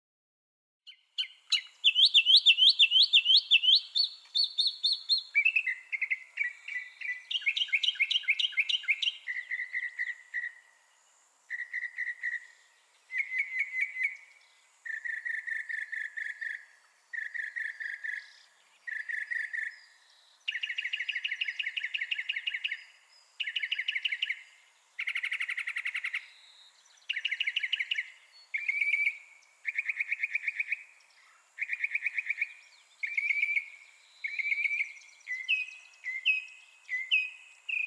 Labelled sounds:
Northern Mockingbird (Mimus polyglottos)
- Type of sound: song
- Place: Three Lakes WMA, Kenansville, Osceola, Florida, United States
- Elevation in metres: 20
- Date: 2013-06-08 09:59
- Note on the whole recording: imitations include: Bald Eagle, Carolina Wren, Great-crested Flycatcher, Northern Cardinal, Eastern Phoebe, Red-cockaded Woodpecker, American Kestrel, Eastern Kingbird